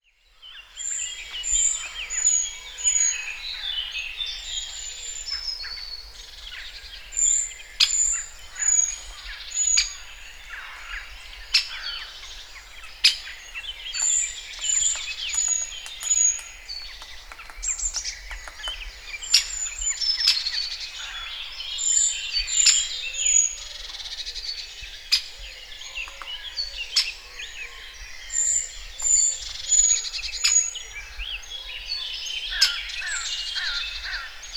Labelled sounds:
Eurasian Treecreeper (Certhia familiaris)
- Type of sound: dawn song
- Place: Northaw, Herts, United Kingdom
- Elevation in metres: 120
- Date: 2023-05-28 04:56